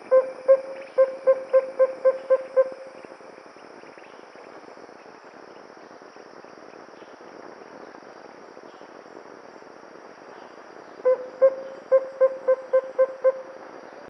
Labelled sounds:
Red-crowned Barbet (Psilopogon rafflesii)
- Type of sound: song